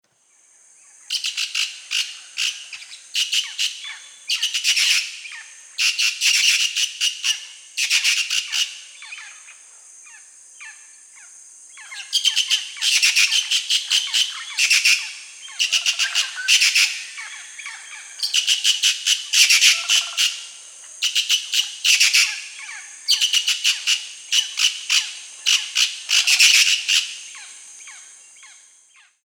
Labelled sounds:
Short-tailed Parrot (Graydidascalus brachyurus)
- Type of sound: call
- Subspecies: brachyurus
- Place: Pointe Béhague, crique Vieille, French Guiana
- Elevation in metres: 1
- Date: 2010-04-12